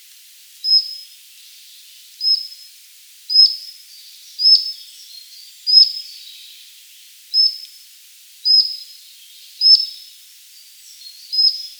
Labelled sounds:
Collared Flycatcher (Ficedula albicollis)
- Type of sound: alarm call
- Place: Zommange, Moselle, Grand Est, France
- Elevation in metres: 240
- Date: 2017-06-04 17:00